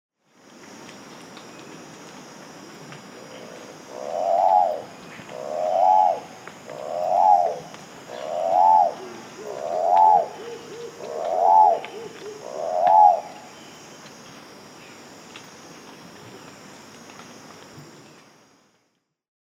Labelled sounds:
Sultan's Cuckoo-Dove (Macropygia doreya)
- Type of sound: call
- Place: Agogo Range, Southern Highlands Province, Papua New Guinea
- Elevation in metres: 1400
- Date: 2022-09-17 09:15